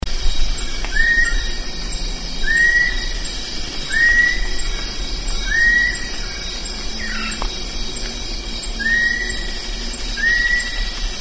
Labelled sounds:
Rufous-collared Kingfisher (Actenoides concretus)
- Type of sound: dawn song
- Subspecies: concretus
- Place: Johor, Panti Forest Reserve, Malaysia
- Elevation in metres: 25
- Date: 2010-10-23 06:31
- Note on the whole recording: Low in dark forest